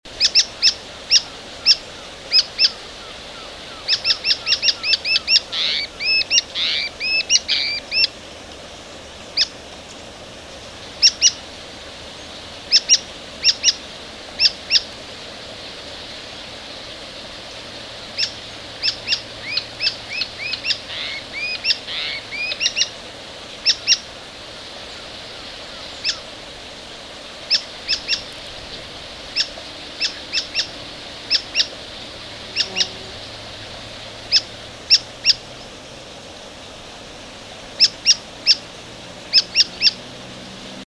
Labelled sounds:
Bronzy Jacamar (Galbula leucogastra)
- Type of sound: call, song
- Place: Ciudad Pérdida/ Puerto Santander, Amazonas, Colombia
- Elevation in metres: 320
- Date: 2022-02-17 11:00